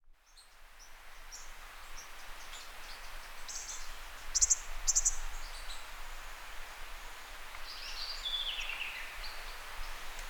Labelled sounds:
Atherton Scrubwren (Sericornis keri)
- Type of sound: call
- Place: Mt. Lewis, Julatten, Queensland, Australia
- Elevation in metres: 1000
- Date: 2011-07-24 07:00